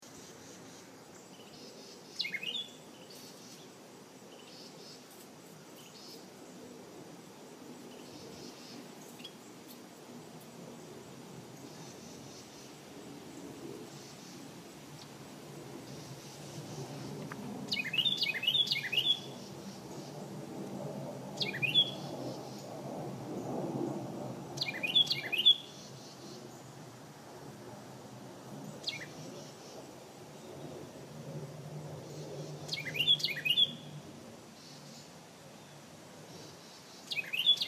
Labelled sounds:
Carolina Wren (Thryothorus ludovicianus)
- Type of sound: call, song
- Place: Springfield (near West Springfield), Fairfax County, Virginia, United States
- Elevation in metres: 100
- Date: 2015-09-13 17:00